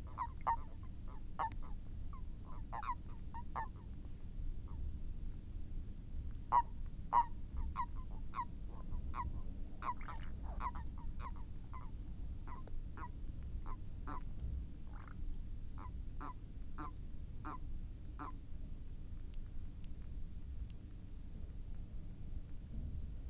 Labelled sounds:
Common Toad (Bufo bufo)
- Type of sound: advertisement call